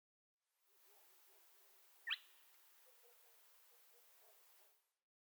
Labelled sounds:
Spotted Crake (Porzana porzana)
- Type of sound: flight call, nocturnal flight call
- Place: Gmina Kampinos (near Kampinos), warszawski zachodni, mazowieckie, Poland
- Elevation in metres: 90
- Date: 2020-04-15 03:00